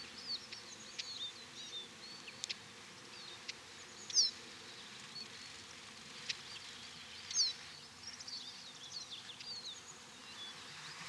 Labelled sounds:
Eurasian Siskin (Spinus spinus)
- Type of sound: call
- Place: Parc naturel régional du Haut-Jura (near Lamoura), Jura, Bourgogne-Franche-Comté, France
- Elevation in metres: 1400
- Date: 2021-02-26 15:00